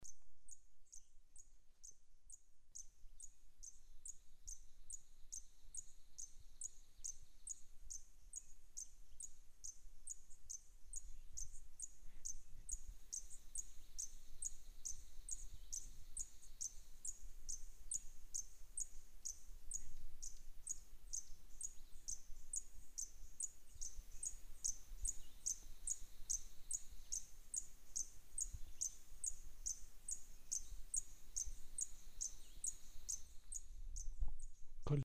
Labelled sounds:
Lesser Violetear (Colibri cyanotus)
- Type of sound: song
- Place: Cuericí, Cartago, Costa Rica
- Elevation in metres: 2900
- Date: 2016-01-19 06:00